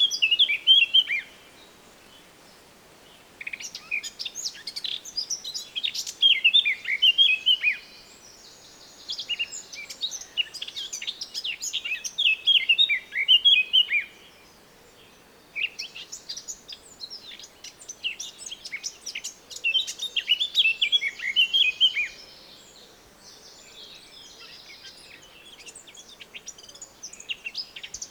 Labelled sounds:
Eurasian Blackcap (Sylvia atricapilla)
- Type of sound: song